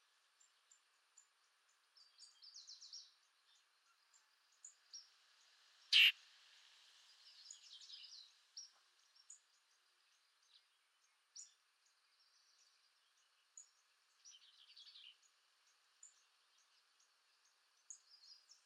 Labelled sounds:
Yellow-breasted Chat (Icteria virens)
- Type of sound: song